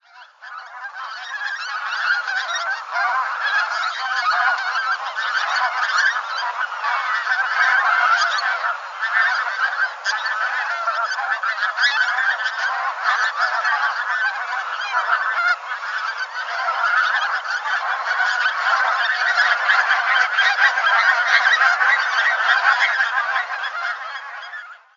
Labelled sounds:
Pink-footed Goose (Anser brachyrhynchus)
- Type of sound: flight call
- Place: Levanger, Nord-Trøndelag, Norway
- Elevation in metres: 60
- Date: 2015-04-25 08:30